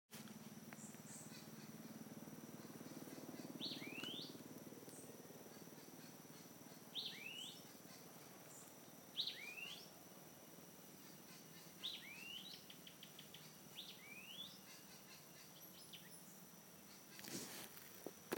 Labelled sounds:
Cuban Vireo (Vireo gundlachii)
- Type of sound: call
- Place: Las Terrazas, Candelaria, Candelaria, Artemisa, Cuba
- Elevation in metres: 180
- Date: 2019-01-03 09:00